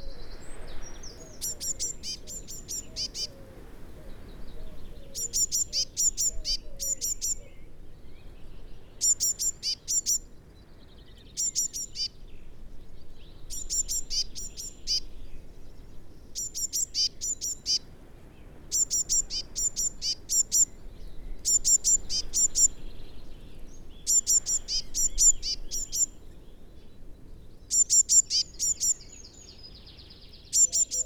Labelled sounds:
Eurasian Blue Tit (Cyanistes caeruleus)
- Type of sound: song